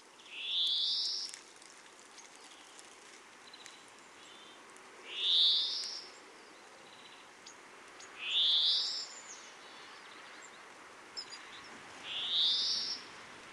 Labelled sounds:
European Greenfinch (Chloris chloris)
- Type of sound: call